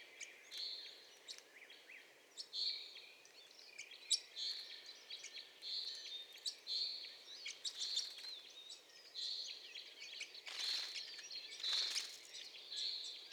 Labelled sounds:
Red Crossbill (Loxia curvirostra)
- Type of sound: flight call